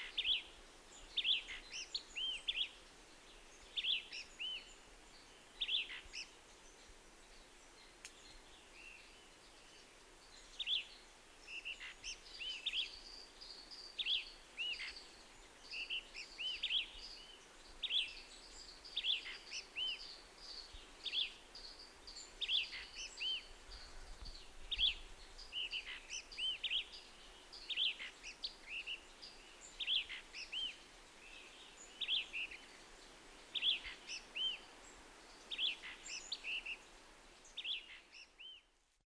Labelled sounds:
Chilean Elaenia (Elaenia chilensis)
- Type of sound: Song